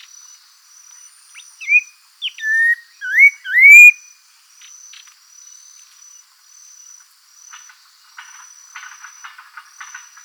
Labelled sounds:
Tanzanian Illadopsis (Illadopsis distans)
- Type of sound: call, song
- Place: Pugu Hills Nature Forest, Tanzania
- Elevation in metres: 216
- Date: 2021-04-26 18:14
- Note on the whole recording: Small flock (family) at night roost